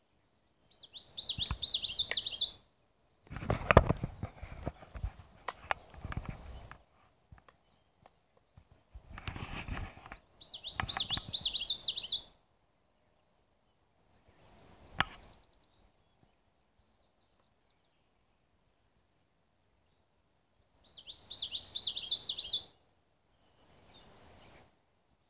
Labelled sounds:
Common Yellowthroat (Geothlypis trichas)
- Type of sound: song
- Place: South Kingstown, Washington County, Rhode Island, United States
- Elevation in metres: 10
- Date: 2015-06-05 09:03